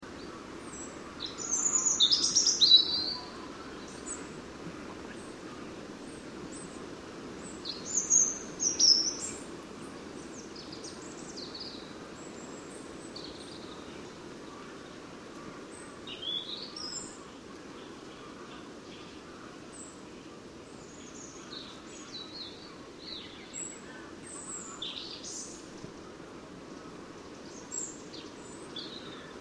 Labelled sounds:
European Robin (Erithacus rubecula)
- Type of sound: song
- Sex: male
- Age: adult
- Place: Birieux, Ain, Auvergne-Rhône-Alpes, France
- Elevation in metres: 280
- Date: 2019-10-20 09:00